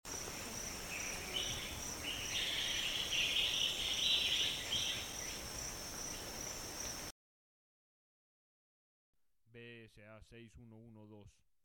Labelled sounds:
Yellow-throated Flycatcher (Conopias parvus)